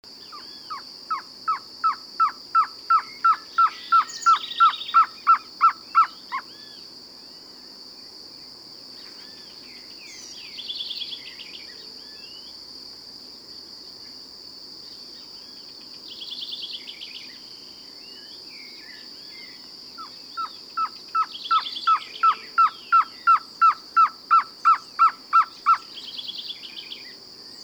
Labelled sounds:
Surucua Trogon (Trogon surrucura)
- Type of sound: song
- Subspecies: surrucura
- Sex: male
- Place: Parque Nacional Iguazú, Misiones, Argentina
- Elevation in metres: 190
- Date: 2002-11-19 06:42
- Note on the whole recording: in small clump of araucarias